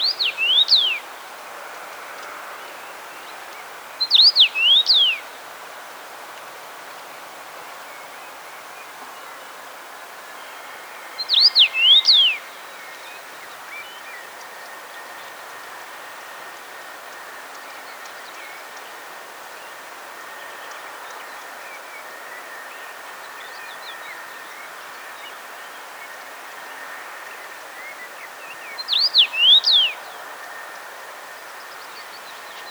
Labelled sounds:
Common Rosefinch (Carpodacus erythrinus)